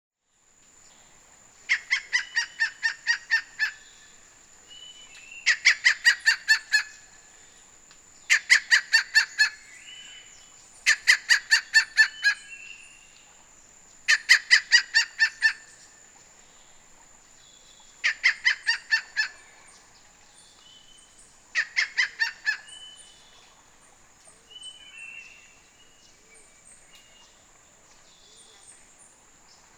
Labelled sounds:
Great-billed Kingfisher (Pelargopsis melanorhyncha)
- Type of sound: call
- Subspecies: melanorhyncha
- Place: Sandy Bay - Malenge Village trail, Malenge, Togian Islands, Indonesia
- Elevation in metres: 30
- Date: 2019-12-23 07:00